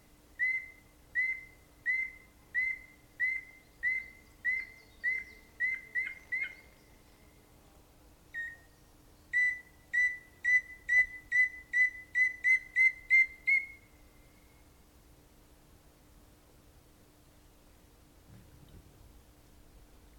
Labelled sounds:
Chestnut-naped Antpitta (Grallaria nuchalis)